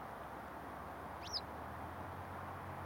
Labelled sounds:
Western Yellow Wagtail (Motacilla flava)
- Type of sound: flight call
- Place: Saint-Rambert-d'Albon, Drôme, Auvergne-Rhône-Alpes, France
- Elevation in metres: 160
- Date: 2019-04-15 09:30